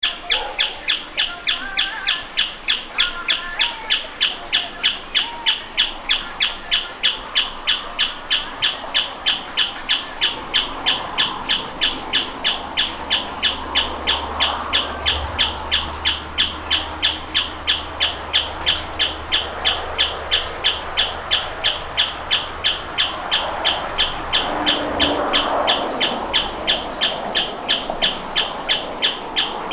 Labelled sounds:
Diamantina Tapaculo (Scytalopus diamantinensis)
- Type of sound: canto
- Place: Zona rural, Ibicoara-BA, Bahia, Brazil
- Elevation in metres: 1090
- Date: 2016-09-04 13:25
- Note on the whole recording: remarks:Macho adulto; habitat:Mata Úmida; recorder:Sony PCM-M10; microphone:Sennheiser ME-066; volume setting:5.; weather:Ensolarado